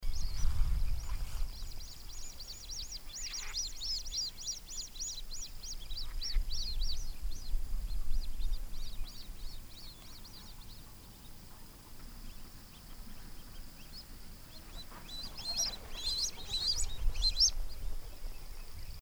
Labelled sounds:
Brazilian Teal (Amazonetta brasiliensis)
- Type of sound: call
- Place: Campo Avalos, Estancia Cambai-puente rio Mirinay, Monte Caseros. Corrientes, Argentina
- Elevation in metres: 80
- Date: 2010-08-18